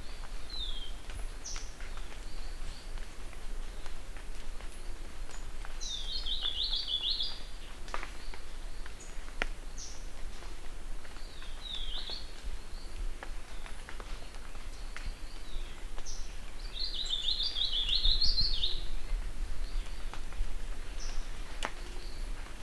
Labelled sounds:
Brown-capped Vireo (Vireo leucophrys)
- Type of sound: song